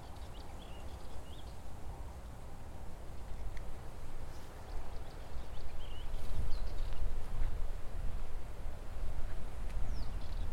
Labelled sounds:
Sardinian Warbler (Curruca melanocephala)
- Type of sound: song